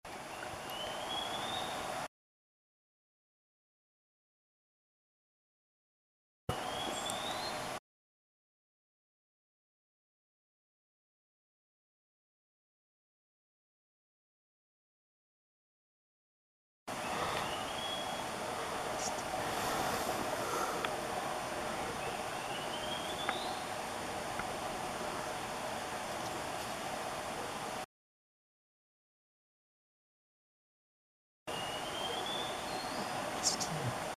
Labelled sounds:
Wallcreeper (Tichodroma muraria)
- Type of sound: call, song
- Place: Baf, Cyprus
- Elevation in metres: 190
- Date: 2014-11-08 12:54
- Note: There were two Wallcreepers, one was calling out ... the other would pause when hearing the calls. At one point the birds physically interacted in flight. The calls are actual time - I had to mute some parts of the recording as there was a lot of talking. Habitat is a gorge, both birds on the shady side. Light conditions were good, I believe sunny clear skies. I do believe they had very recently arrived as they weren't spotted the previous day by birders in the gorge